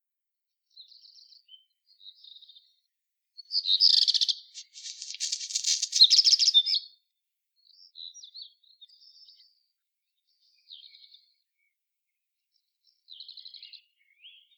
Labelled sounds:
Black Redstart (Phoenicurus ochruros)
- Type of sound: song
- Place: Châtenois, Bas-Rhin, Alsace, France
- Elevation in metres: 190
- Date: 2017-04-21 05:24